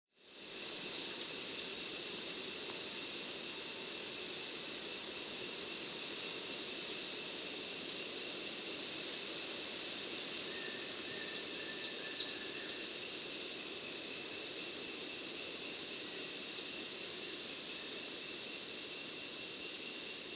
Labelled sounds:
Brown-bellied Stipplethroat (Epinecrophylla gutturalis)
- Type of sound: call, song
- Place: Mozeskreek area, W Suriname, Suriname
- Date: 2014-03-12 08:45